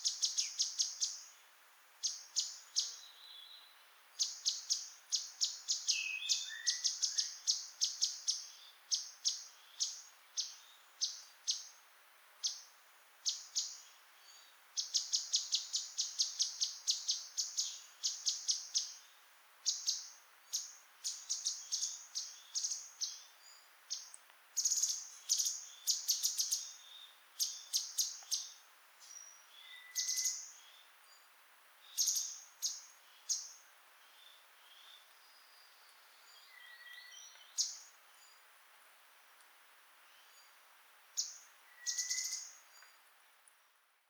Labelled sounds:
Grey-headed Canary-flycatcher (Culicicapa ceylonensis)
- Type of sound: call